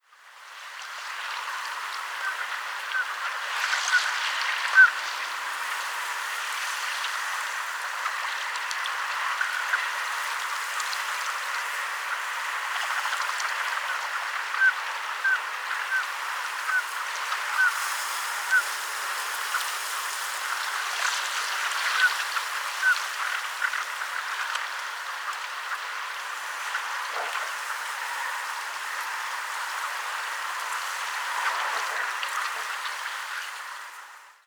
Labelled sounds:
Common Scoter (Melanitta nigra)
- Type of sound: call
- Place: Breezanddijk, Súdwest Fryslân, Friesland, Netherlands
- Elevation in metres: -10
- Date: 2016-01-16 12:30
- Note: Male persistently displaying towards female Greater Scaup in a flock of mainly Tufted Ducks